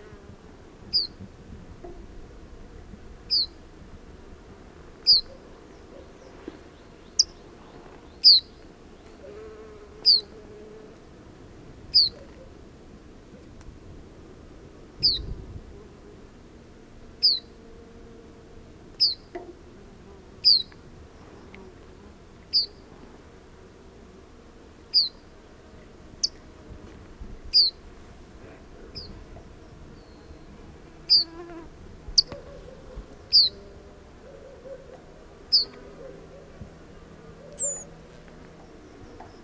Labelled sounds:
Pine Bunting (Emberiza leucocephalos)
- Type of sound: call